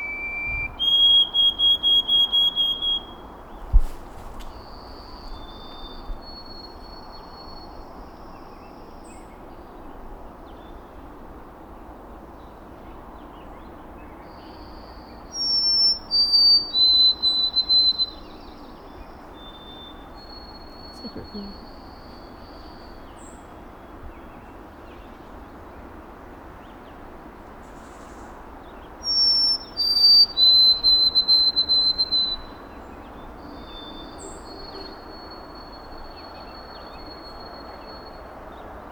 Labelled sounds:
White-throated Sparrow (Zonotrichia albicollis)
- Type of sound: song